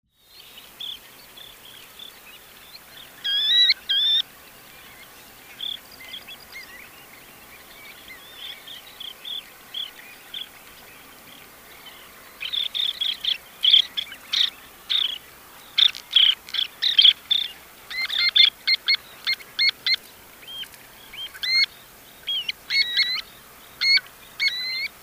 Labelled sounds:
Baird's Sandpiper (Calidris bairdii)
- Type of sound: call, flight call
- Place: Twin Lakes Golf Course, Willcox, Arizona, United States
- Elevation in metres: 1300
- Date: 2019-08-01 15:01